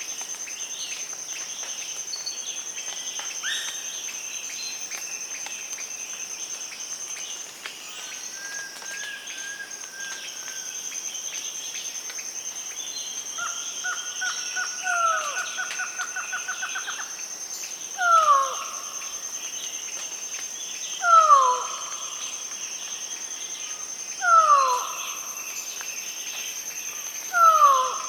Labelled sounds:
Slaty-backed Forest Falcon (Micrastur mirandollei)
- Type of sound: song